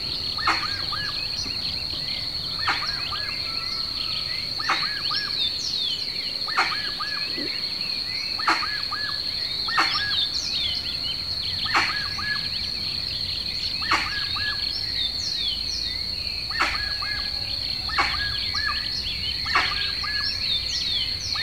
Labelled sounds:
Yungas Guan (Penelope bridgesi)
- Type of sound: call